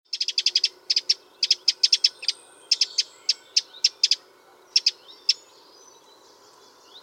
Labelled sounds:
Eurasian Wren (Troglodytes troglodytes)
- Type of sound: call, wingbeats
- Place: Diest, Vlaams-Brabant, Vlaanderen, Belgium
- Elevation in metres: 20
- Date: 2021-03-23 20:15